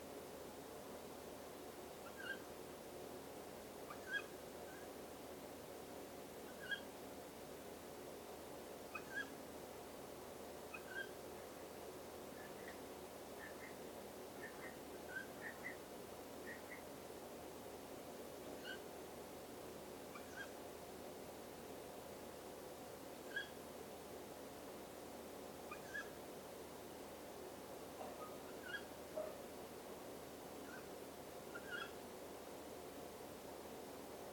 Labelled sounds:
Common Quail (Coturnix coturnix)
- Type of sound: call, flight call, nocturnal flight call
- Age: adult
- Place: Great Britain (near Scopwick), Lincolnshire, England, United Kingdom
- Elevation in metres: 20
- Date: 2022-06-15 00:11
- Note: Recorder runs all night in garden in rural Lincolnshire. 5 x Quail "weh-weh" type calls at 12-17s. Begging calls of juv Tawny Owl(s) also